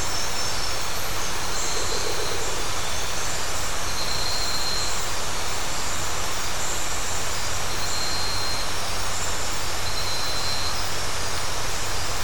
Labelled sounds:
Band-bellied Owl (Pulsatrix melanota)
- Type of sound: song